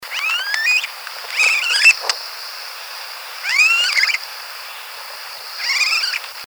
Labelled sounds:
Smooth-billed Ani (Crotophaga ani)
- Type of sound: call
- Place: Stuart, Martin County, FL, United States
- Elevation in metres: 1
- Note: Alarm calls of one bird at edge of field in housing development